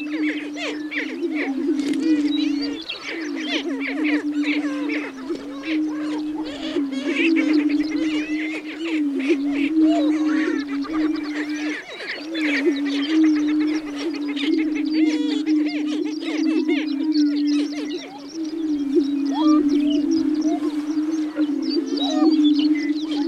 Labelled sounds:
Greater Prairie Chicken (Tympanuchus cupido)